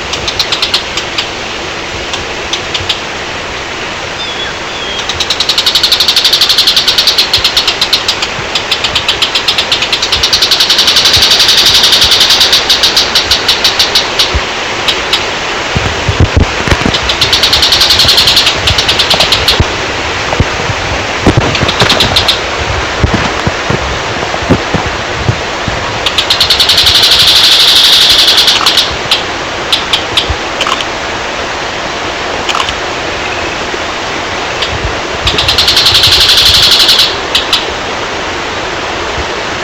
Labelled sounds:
Peruvian Treehunter (Thripadectes scrutator)
- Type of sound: Song